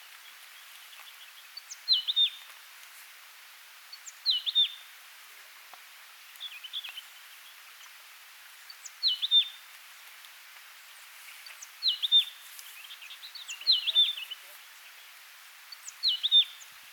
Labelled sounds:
Rufous-naped Tit (Periparus rufonuchalis)
- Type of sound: song
- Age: adult
- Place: Sukok, Parkent District, Tashkent Region, Uzbekistan
- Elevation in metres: 2200
- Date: 2023-05-10 09:00
- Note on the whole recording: Natural vocalizations from single individual in nearby bushes